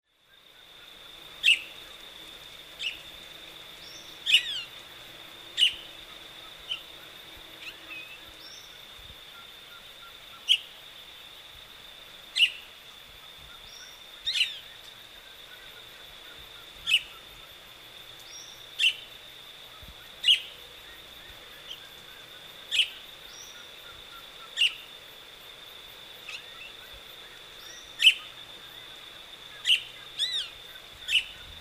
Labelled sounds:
Variable Oriole (Icterus pyrrhopterus)
- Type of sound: call
- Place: Goiatuba, Goiás, Brazil
- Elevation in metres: 440
- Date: 2015-06-08 09:00